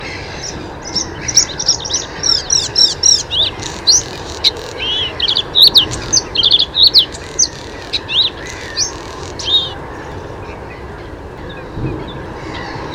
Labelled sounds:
Bluethroat (Luscinia svecica)
- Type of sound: call
- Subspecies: cyanecula
- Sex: male
- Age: adult
- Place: Haastrecht, Krimpenerwaard, Zuid-Holland, Netherlands
- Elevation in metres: 0
- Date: 2021-04-11 08:00
- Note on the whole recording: Same bird as 638051